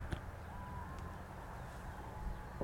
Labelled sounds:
Common Crane (Grus grus)
- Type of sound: song
- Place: Draille du Carnage / Arles, France
- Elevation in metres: 1
- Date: 2023-03-02 08:30